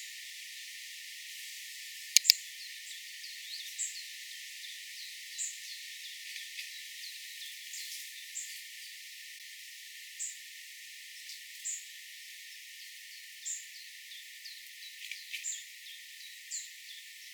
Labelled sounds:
Hawfinch (Coccothraustes coccothraustes)
- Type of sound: call